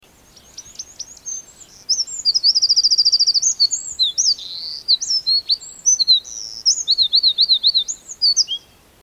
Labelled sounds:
Eurasian Wren (Troglodytes troglodytes)
- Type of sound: Song
- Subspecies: zetlandicus
- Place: Shetland, United Kingdom
- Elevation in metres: 3
- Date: 2009-06-10